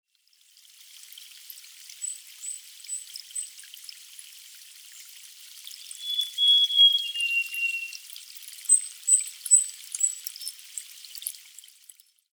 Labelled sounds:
Speckled Piculet (Picumnus innominatus)
- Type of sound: song
- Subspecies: malayorum
- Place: Lugu Lake, Ninglang, Yunnan, China
- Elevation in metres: 2900
- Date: 2021-07-15 10:00